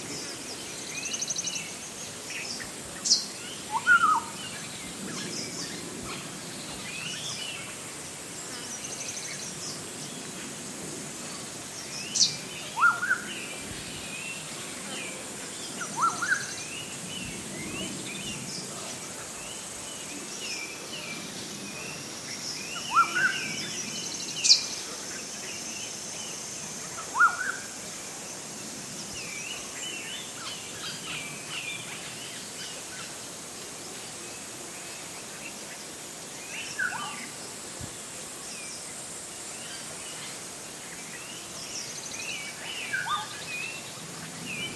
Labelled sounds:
Black-hooded Oriole (Oriolus xanthornus)
- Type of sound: call